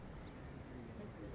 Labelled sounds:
Red-throated Pipit (Anthus cervinus)
- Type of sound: flight call
- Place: Breskens, Telpost, Netherlands
- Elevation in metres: 10
- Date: 2021-05-09 09:07